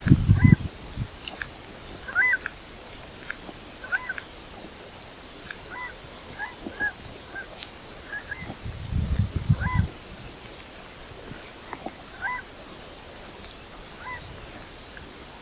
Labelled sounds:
Tibetan Sandgrouse (Syrrhaptes tibetanus)
- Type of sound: flight call
- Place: Upper Yeniugou Valley, Qinghai, China
- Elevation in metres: 5100
- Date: 2013-05-29 12:00
- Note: 1 single bird in flight over pass, elevation ~5080m